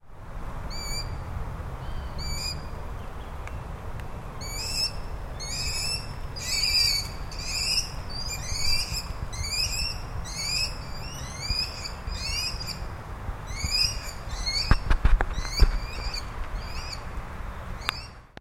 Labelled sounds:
Rufous-thighed Hawk (Accipiter erythronemius)
- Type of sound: call, song
- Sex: female, male
- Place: Maringá, Maringá, Parana, Brazil
- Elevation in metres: 550
- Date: 2014-02-05 14:30
- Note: Five individuals